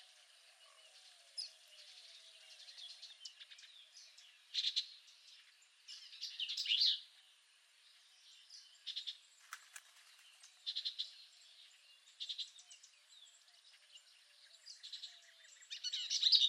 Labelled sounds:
Bell's Vireo (Vireo bellii)
- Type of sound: song